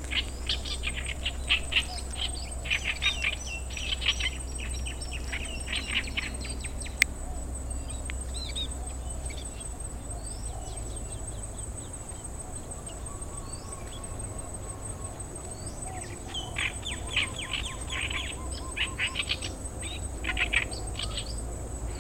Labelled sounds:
Oriental Reed Warbler (Acrocephalus orientalis)
- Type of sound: song